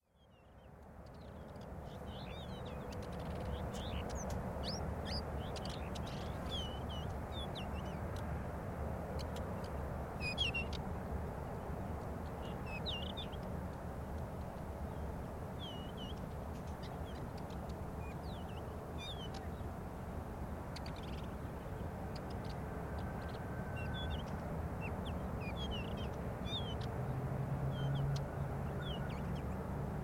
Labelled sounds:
Desert Wheatear (Oenanthe deserti)
- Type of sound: call, flight call, song
- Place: Al Wathba Camel Racetrack, United Arab Emirates
- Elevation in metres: 20
- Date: 2015-11-21 08:30
- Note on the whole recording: Pair of males chasing one another furiously in flight for many minutes, giving takking calls as passing close to mic. Also short song phrases, given by a third bird - not the two protagonists - on edge of dried field nearby, giving most, or possibly all, of the song heard